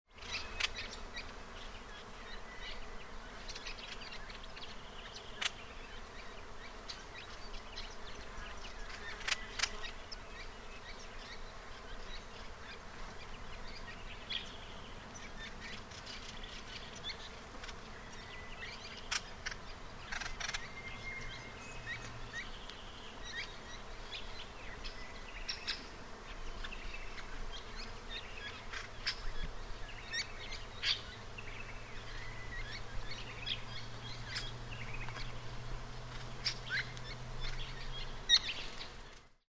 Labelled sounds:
White-browed Woodswallow (Artamus superciliosus)
- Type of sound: call
- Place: Old Calder Highway, Hattah, Victoria, Australia
- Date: 2023-10-19 07:00